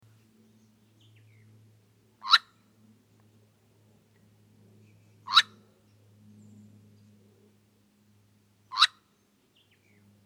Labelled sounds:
Little Wattlebird (Anthochaera chrysoptera)
- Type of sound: call
- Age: adult
- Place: Bakers Beach, Tasmania, Australia
- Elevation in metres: 10
- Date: 2020-06-24 09:30
- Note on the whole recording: Territorial bird